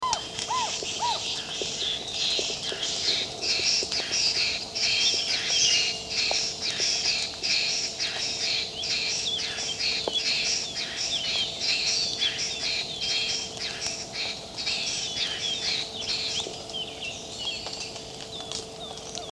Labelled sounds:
Fasciated Wren (Campylorhynchus fasciatus)
- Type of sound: song
- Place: near Sozoranga, Loja, Ecuador
- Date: 1991-02-04
- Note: Previously published on AVoCet as AV10200. Certainty: 100%. ID determined by: not specifically indicated; recordist normally sees birds recorded and indicates if any question; matches XC cuts. GPS: Google Earth. could be calls